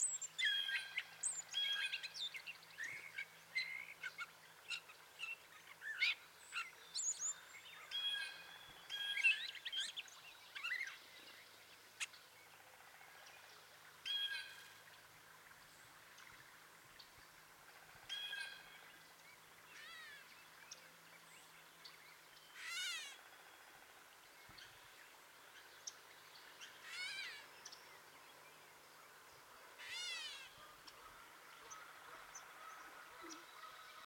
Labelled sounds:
Grey Catbird (Dumetella carolinensis)
- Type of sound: song